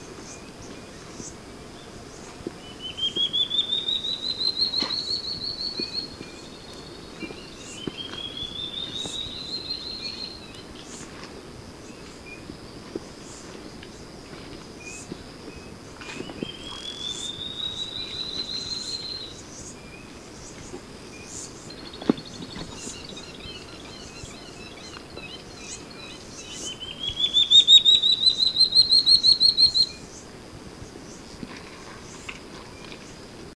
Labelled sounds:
Crescent-faced Antpitta (Grallaricula lineifrons)
- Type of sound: song